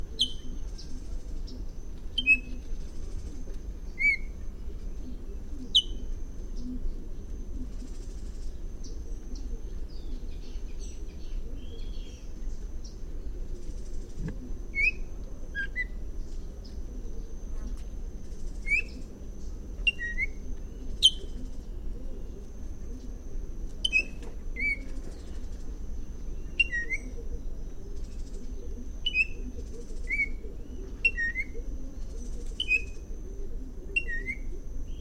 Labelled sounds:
Altamira Oriole (Icterus gularis)
- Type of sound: call
- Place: Minatitlan, refineria de SAnta Alejandrina, Veracruz, Mexico
- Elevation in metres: 40
- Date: 2015-12-02 10:00
- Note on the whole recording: wildtronics. as always, well inside dense vegetation